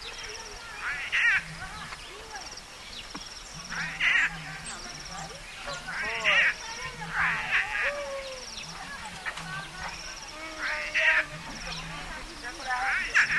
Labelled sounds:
Splendid Starling (Lamprotornis splendidus)
- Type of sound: song